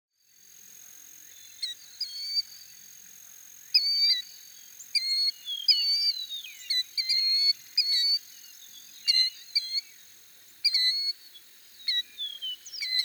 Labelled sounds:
Killdeer (Charadrius vociferus)
- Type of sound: call, flight call
- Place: River Lakes Conservation Area near Viera, Brevard Co, Florida, United States
- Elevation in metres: 0
- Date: 2014-03-01 08:36